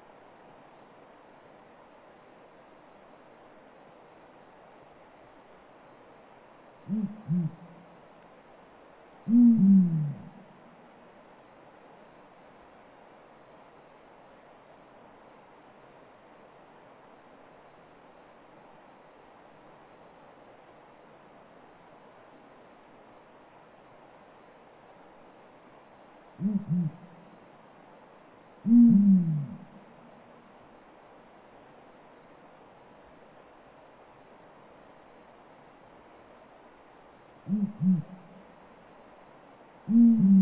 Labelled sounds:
Blakiston's Fish Owl (Bubo blakistoni)
- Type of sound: duet